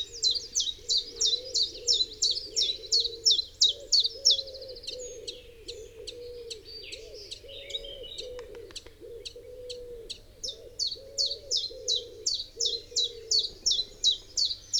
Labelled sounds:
Common Chiffchaff (Phylloscopus collybita)
- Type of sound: song